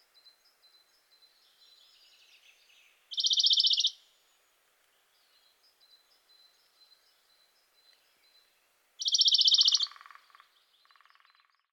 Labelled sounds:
Western Bonelli's Warbler (Phylloscopus bonelli)
- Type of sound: song